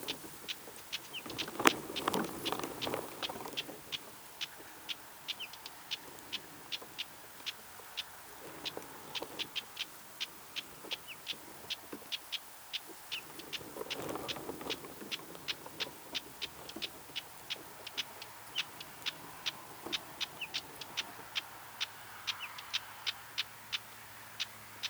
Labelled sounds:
Booted Warbler (Iduna caligata)